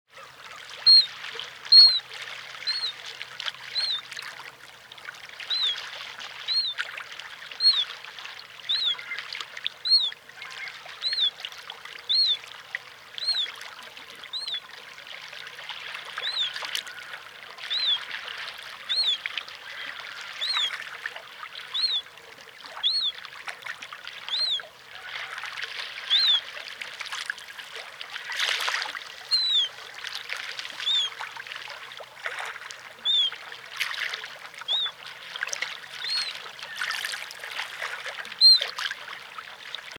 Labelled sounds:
Black-headed Gull (Chroicocephalus ridibundus)
- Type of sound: begging call
- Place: Kråks skjutfält, Karlsborg, Västergötland, Sweden
- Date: 2010-07-10 13:56